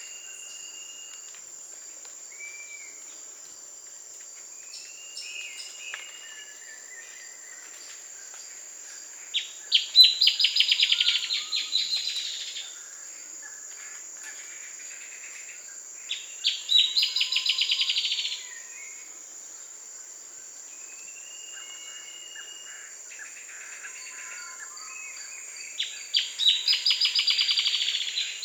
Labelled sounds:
Striated Antbird (Drymophila devillei)